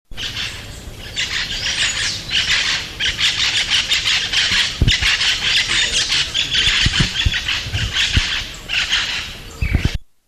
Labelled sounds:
Scaly-headed Parrot (Pionus maximiliani)
- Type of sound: call
- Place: Fazenda Colorado, Londrina - PR, Brazil
- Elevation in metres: 600
- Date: 2010-03-11 15:19
- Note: Group flying by